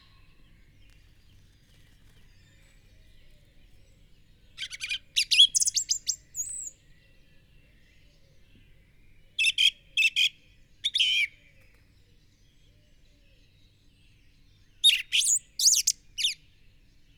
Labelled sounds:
Song Thrush (Turdus philomelos)
- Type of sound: song